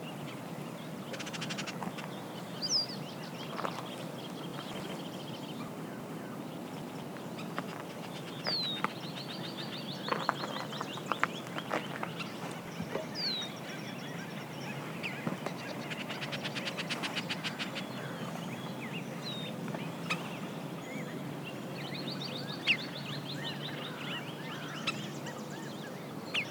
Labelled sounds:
Bullock's Oriole (Icterus bullockii)